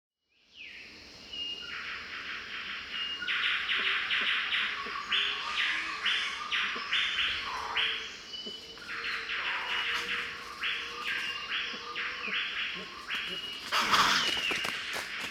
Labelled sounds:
Chowchilla (Orthonyx spaldingii)
- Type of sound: call, song
- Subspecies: spaldingii
- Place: Wooroonooran, Tablelands Regional, Queensland, Australia
- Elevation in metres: 700
- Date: 2020-01-18 09:00